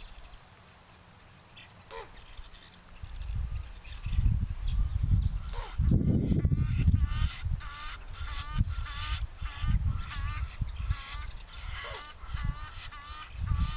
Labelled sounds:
Red-knobbed Coot (Fulica cristata)
- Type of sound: imitation